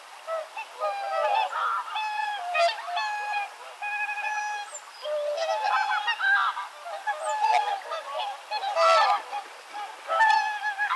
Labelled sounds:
Whooper Swan (Cygnus cygnus)